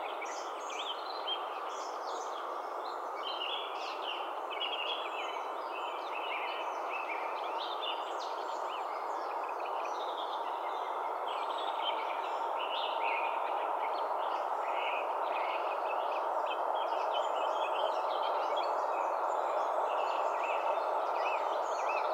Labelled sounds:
Song Thrush (Turdus philomelos)
- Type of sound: song